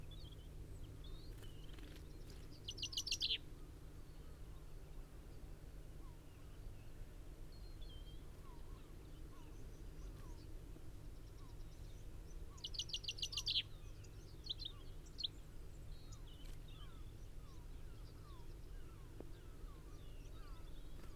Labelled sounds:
Common Chaffinch (Fringilla coelebs)
- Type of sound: call, song
- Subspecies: coelebs
- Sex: male
- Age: adult
- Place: Ryedale District (near Helperthorpe), North Yorkshire, England, United Kingdom
- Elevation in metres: 80
- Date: 2021-02-27 07:25
- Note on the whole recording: Chaffinch song ... call ... dpa 4060s in parabolic to MixPre3 ... not edited ... background noise